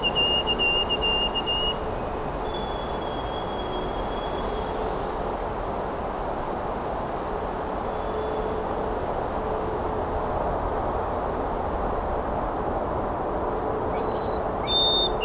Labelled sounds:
White-throated Sparrow (Zonotrichia albicollis)
- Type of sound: song